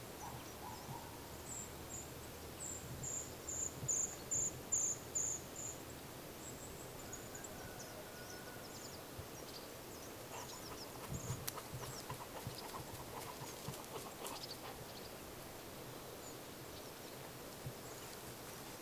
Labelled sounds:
Short-toed Treecreeper (Certhia brachydactyla)